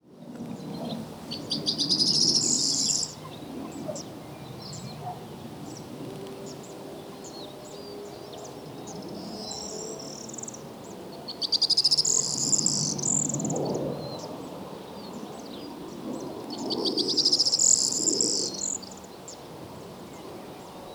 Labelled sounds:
Corn Bunting (Emberiza calandra)
- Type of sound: song
- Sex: male
- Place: Luz de Tavira (near Moncarapacho), Tavira, Faro District, Portugal
- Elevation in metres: 0
- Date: 2023-04-23 10:24